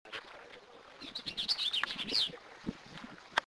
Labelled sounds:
Bell's Vireo (Vireo bellii)
- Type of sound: song
- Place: Yolo Bypass Wildlife Area, Yolo County, California, United States
- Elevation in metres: 10
- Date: 2010-04-16 14:45